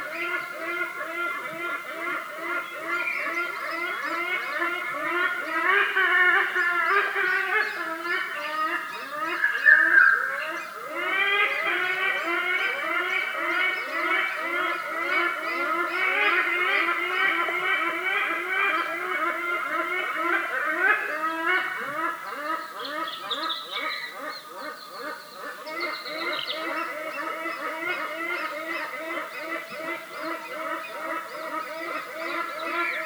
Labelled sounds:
Black-and-white-casqued Hornbill (Bycanistes subcylindricus)
- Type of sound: call